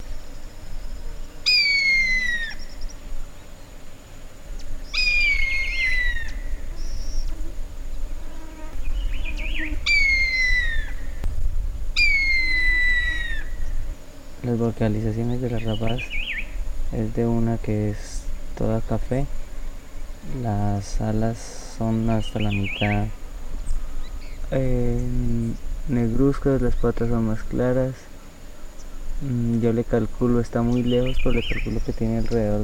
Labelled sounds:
Savanna Hawk (Buteogallus meridionalis)
- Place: PNN Tuparro, Cumaribo, Vichada, Colombia
- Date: 2007-09-03